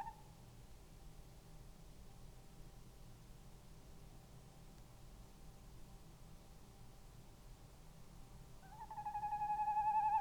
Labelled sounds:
Tawny Owl (Strix aluco)